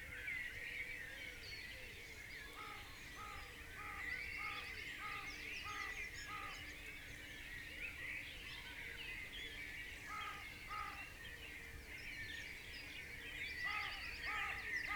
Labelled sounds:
Carrion Crow (Corvus corone)
- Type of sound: call